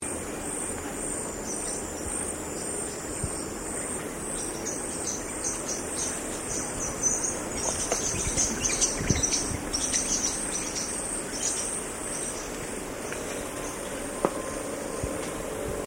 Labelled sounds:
Large Fig Parrot (Psittaculirostris desmarestii)
- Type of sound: song
- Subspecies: godmani
- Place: Timika, Freeport, Mimika, Papua, Indonesia
- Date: 2002-04-12 13:40